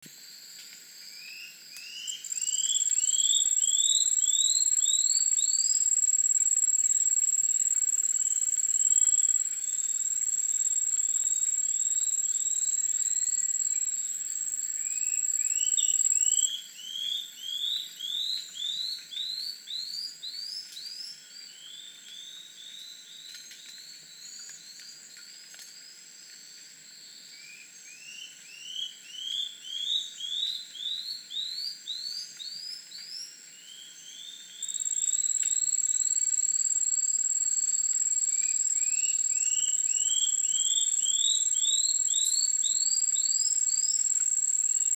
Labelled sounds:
Xingu Scale-backed Antbird (Willisornis vidua)
- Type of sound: song
- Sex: male
- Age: adult
- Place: Paragominas, Paragominas, Pará, Brazil
- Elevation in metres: 80
- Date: 2019-01-26 05:30
- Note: FCF 2613